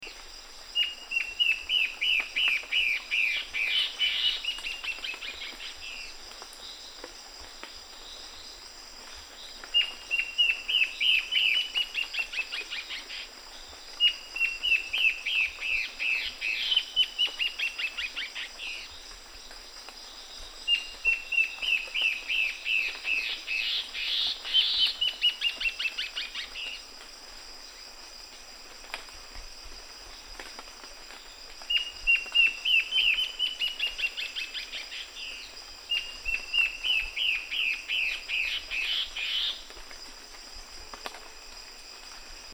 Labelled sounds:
Peruvian Warbling Antbird (Hypocnemis peruviana)
- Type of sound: song
- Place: Porto Velho, State of Rondônia, Brazil
- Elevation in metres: 150
- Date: 2015-03-11 07:00